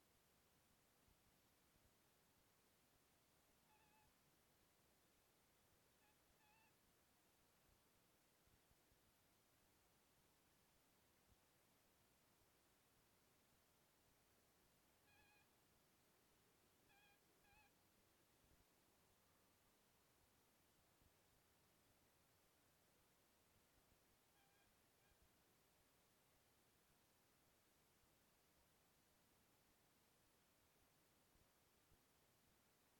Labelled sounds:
Eurasian Coot (Fulica atra)
- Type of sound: nocturnal flight call
- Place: Scaldwell, Northamptonshire, United Kingdom
- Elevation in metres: 110
- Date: 2021-02-26 20:13